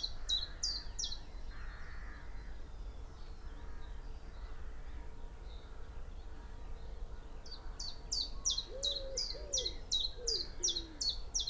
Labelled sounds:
Carrion Crow (Corvus corone)